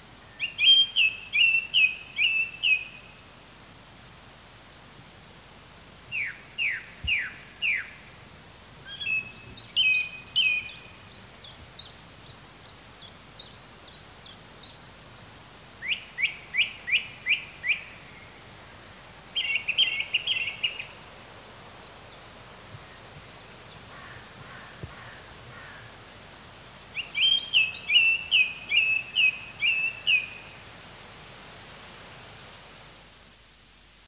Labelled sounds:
Song Thrush (Turdus philomelos)
- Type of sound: song